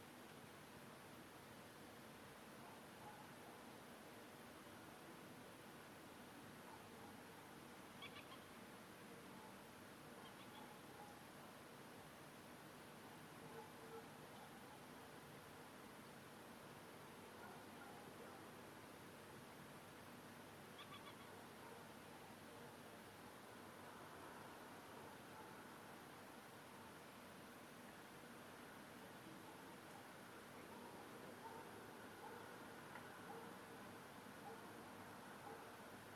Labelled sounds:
Common Moorhen (Gallinula chloropus)